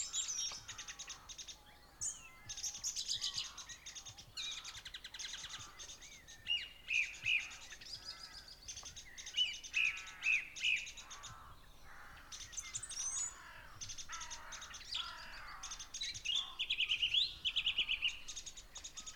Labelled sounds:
Song Thrush (Turdus philomelos)